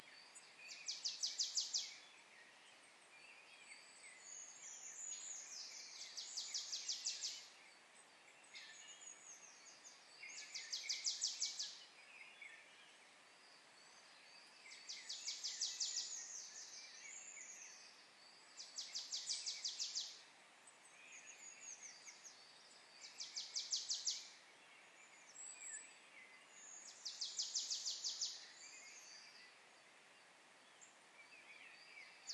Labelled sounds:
Marsh Tit (Poecile palustris)
- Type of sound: song
- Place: Stolowe Mts NP (near Radków), Kłodzko County, Lower Silesian Voivodeship, Poland
- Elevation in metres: 500
- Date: 2024-03-01 07:30